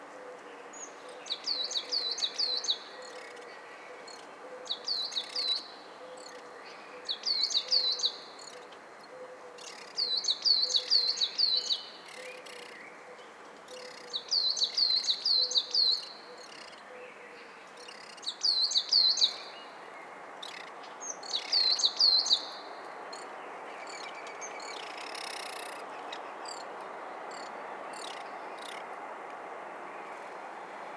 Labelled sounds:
Coal Tit (Periparus ater)
- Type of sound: begging call, call, song, rattle call on nest
- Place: Versailles, Yvelines, Île-de-France, France
- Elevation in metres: 110
- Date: 2018-05-02 06:30